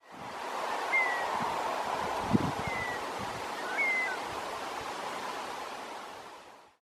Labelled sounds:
Grey Hawk (Buteo plagiatus)
- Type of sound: call
- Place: Madera Canyon Rd Grasslands, Pima County, Arizona, United States
- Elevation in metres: 1200
- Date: 2015-04-20 06:10